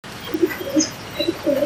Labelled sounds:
Rock Dove (Columba livia)
- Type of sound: song
- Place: Reserva do Setor Sítio de Recreio Caraíbas-Goiânia, Goiás, Brazil
- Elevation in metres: 750
- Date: 2018-01-25 09:25